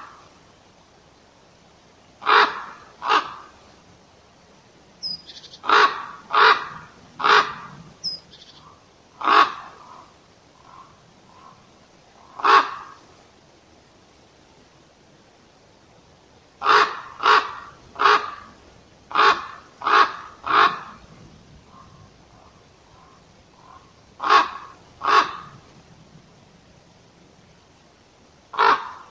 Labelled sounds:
Northern Raven (Corvus corax)
- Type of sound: call